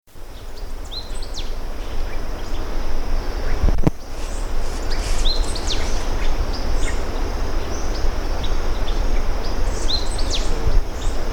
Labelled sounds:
White-lored Euphonia (Euphonia chrysopasta)
- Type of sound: song
- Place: Oilbird cave, Tingo Maria NP, Huanuco, Peru
- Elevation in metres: 900
- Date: 2003-11-18 8:00